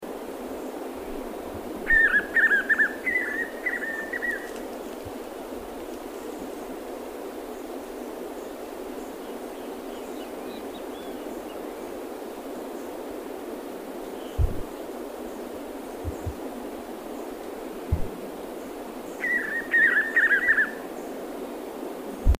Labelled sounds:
Caatinga Puffbird (Nystalus maculatus)
- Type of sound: song
- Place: Passo de Camaragibe, Alagoas, Brazil
- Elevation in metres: 10
- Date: 2011-06-06 06:30